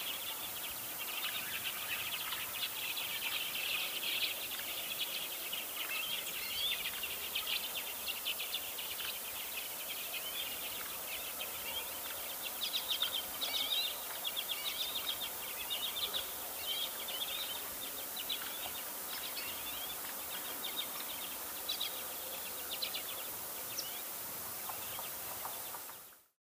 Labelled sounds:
Common Redpoll (Acanthis flammea)